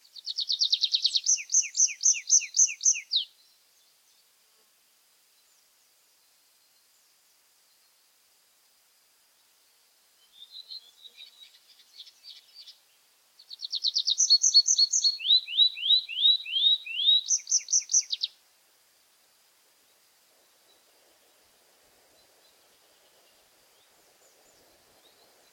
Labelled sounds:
Semicollared Flycatcher (Ficedula semitorquata)
- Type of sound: song